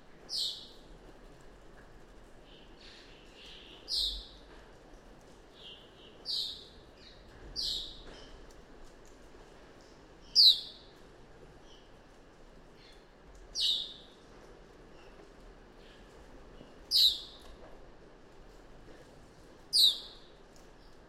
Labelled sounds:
Grey-breasted Martin (Progne chalybea)
- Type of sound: call